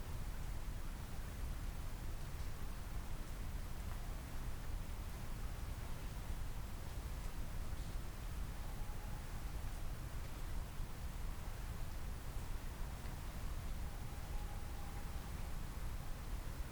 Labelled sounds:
Tawny Owl (Strix aluco)
- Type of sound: song